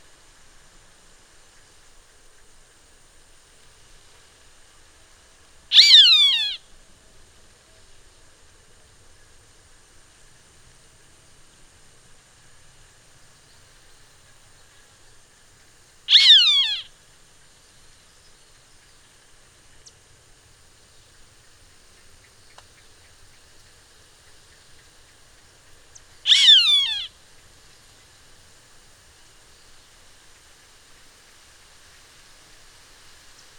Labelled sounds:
Roadside Hawk (Rupornis magnirostris)